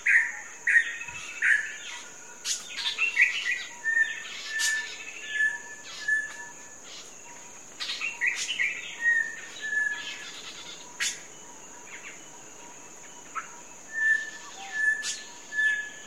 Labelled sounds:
Shining Drongo (Dicrurus atripennis)
- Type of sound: song